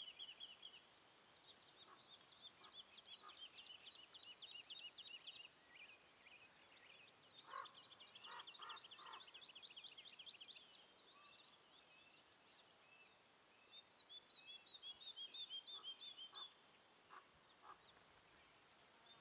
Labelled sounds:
Woodlark (Lullula arborea)
- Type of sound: song